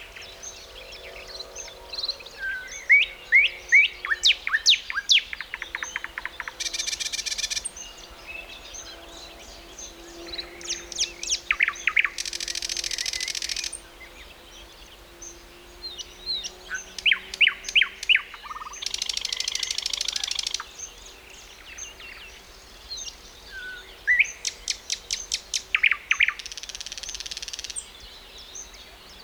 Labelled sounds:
Thrush Nightingale (Luscinia luscinia)
- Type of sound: song